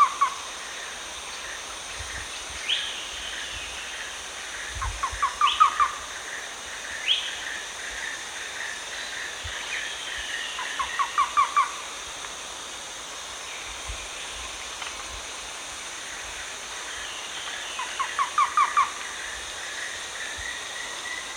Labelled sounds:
Orange-breasted Trogon (Harpactes oreskios)